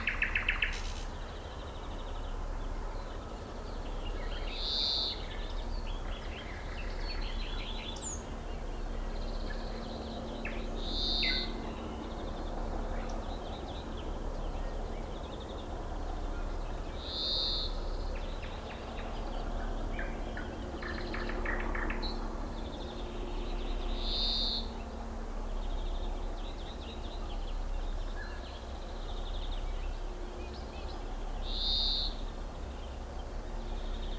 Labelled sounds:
European Greenfinch (Chloris chloris)